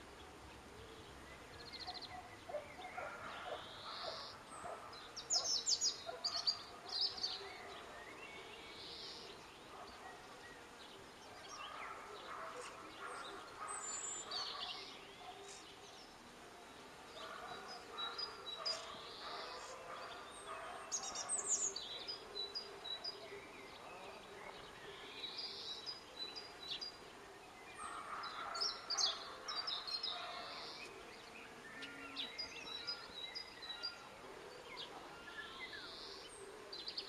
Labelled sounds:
European Robin (Erithacus rubecula)
- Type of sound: song